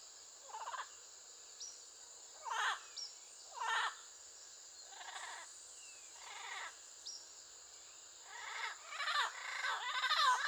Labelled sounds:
Yellow-headed Amazon (Amazona oratrix)
- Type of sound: call